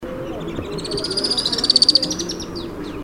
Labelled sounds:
Alpine Swift (Tachymarptis melba)
- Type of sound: flight call
- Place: Tungnath, Chamoli, Uttarakhand, India
- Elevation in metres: 3500
- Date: 2013-05-23 10:00